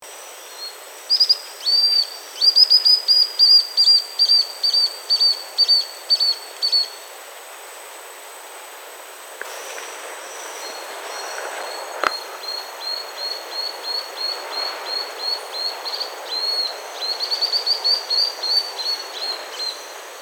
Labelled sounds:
Pied Puffbird (Notharchus tectus)
- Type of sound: song
- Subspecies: subtectus
- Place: Humedal del Yalare, Esmeraldas, Ecuador
- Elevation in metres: 30
- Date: 2008-01-18 11:45
- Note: songs from two of three individuals counter-singing from the canopy